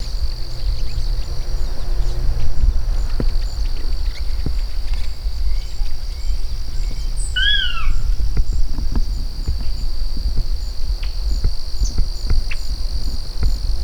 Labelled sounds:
Sora (Porzana carolina)
- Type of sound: call
- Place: Ensign Township (near Rapid River), Delta County, Michigan, United States
- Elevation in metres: 180
- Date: 2023-09-14 11:00
- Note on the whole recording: Unmodified recording made at the boat ramp of an unseen bird in dense cattail marsh. First wail is at approximately 7 seconds, then requires patience. The next is at 1:05, and then the calls come more frequently. Calls from sparrows sometimes seem to induce the Sora call, and other times seem to be given in response to the Sora. Wingsounds of Pine Siskin and American Goldfinch flocks can be heard